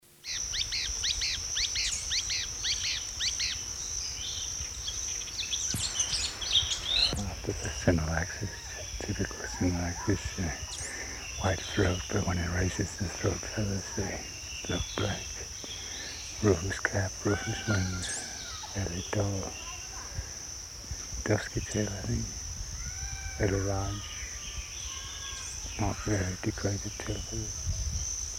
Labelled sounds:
Pale-breasted Spinetail (Synallaxis albescens)
- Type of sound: song
- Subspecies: nesiotis
- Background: Crotophaga ani (call), Turdus flavipes (song)
- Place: Magdalena: San Lorenzo ridge, Sierra Nevada de Santa Marta, Colombia
- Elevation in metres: 1240
- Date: 2007-02-23 16:15
- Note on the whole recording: Clearing in humid forest with coffee. Krabbe (2008) cut 2. Tape reference: B 483-484, 492-494, -500, -508